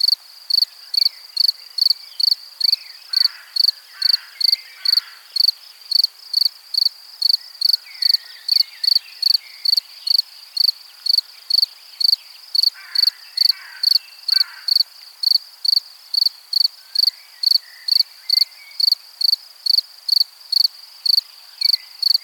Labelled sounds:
Field Cricket (Gryllus campestris)
- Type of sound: courtship song